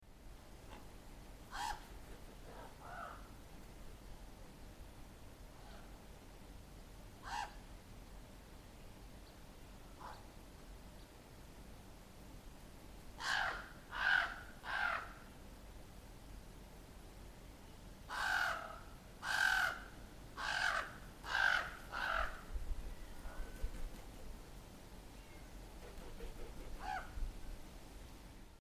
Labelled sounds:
White-necked Raven (Corvus albicollis)
- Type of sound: call
- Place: Zomba plateau, Malawi
- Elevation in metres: 1600
- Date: 2009-04-26 06:00
- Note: up to 30 birds early morning at Ku Chawe